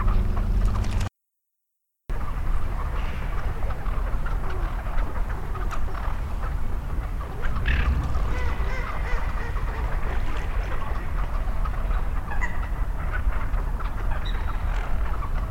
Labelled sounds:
Tufted Duck (Aythya fuligula)
- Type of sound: call